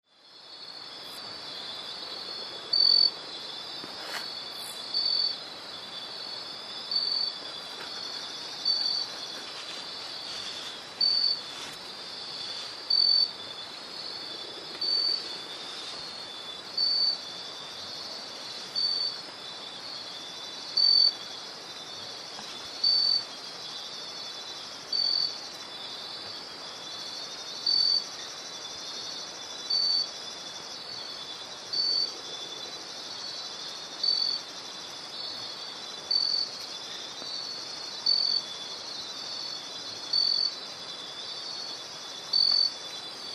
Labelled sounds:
Band-bellied Owl (Pulsatrix melanota)
- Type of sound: song
- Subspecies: melanota
- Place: Reserva Maicu, Nangaritza, Zamora Chinchipe, Ecuador
- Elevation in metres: 850
- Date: 2014-08-02 06:00